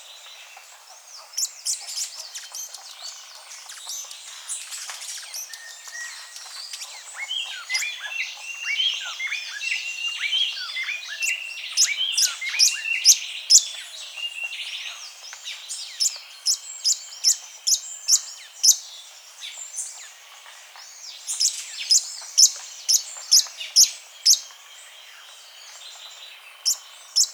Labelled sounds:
Brown Violetear (Colibri delphinae)
- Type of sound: song